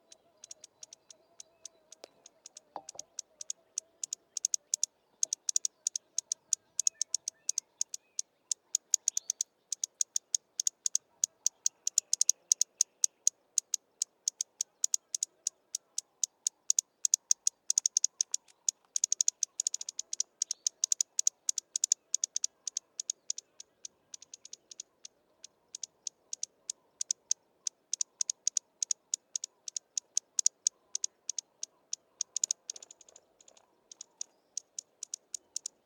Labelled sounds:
Neddicky (Cisticola fulvicapilla)